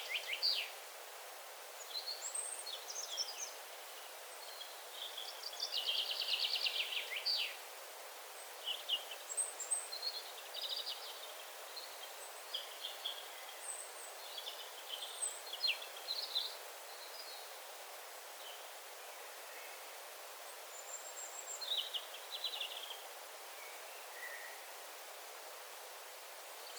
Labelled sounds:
European Robin (Erithacus rubecula)
- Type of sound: song